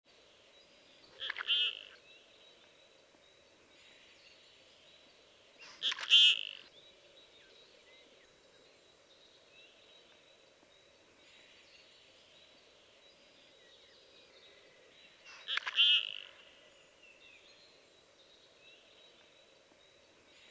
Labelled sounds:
Common Goldeneye (Bucephala clangula)
- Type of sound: song
- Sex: male
- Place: Tivedens National Park, Västergötland, Sweden
- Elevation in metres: 170
- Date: 2014-04-19 06:33